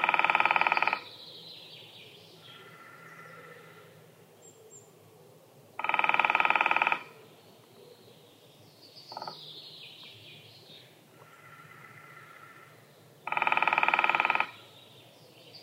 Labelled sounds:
Lesser Spotted Woodpecker (Dryobates minor)
- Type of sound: drumming